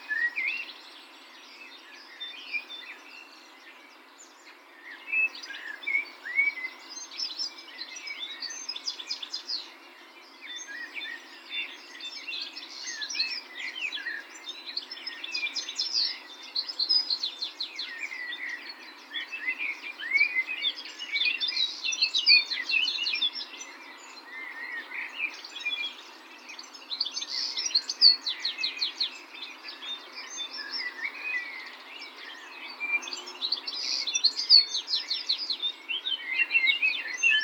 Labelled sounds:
European Goldfinch (Carduelis carduelis)